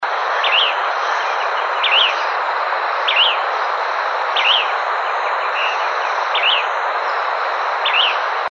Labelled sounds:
Chilean Elaenia (Elaenia chilensis)
- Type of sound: song
- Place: Tariquia, Los Pinos, Tarija, Bolivia
- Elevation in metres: 1700
- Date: 2005-01-20 5:47